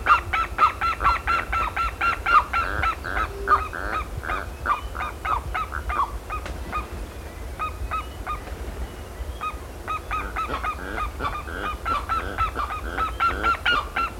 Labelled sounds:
Bearded Guan (Penelope barbata)
- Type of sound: call